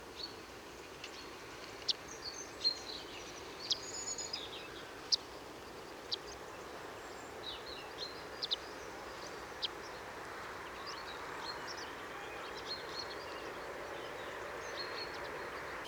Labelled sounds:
White Wagtail (Motacilla alba)
- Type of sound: call, flight call
- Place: Davron, Yvelines, Île-de-France, France
- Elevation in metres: 110
- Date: 2021-10-18 08:00